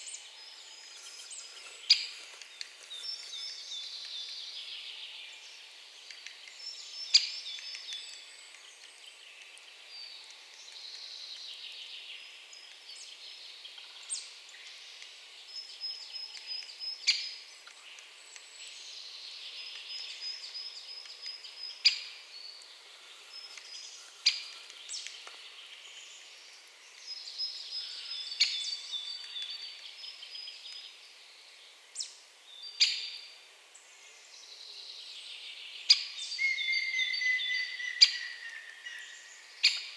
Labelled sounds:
Grey-headed Woodpecker (Picus canus)
- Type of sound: song